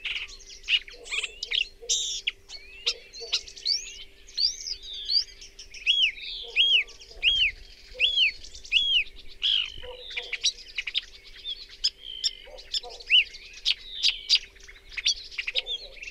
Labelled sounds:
Marsh Warbler (Acrocephalus palustris)
- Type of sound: song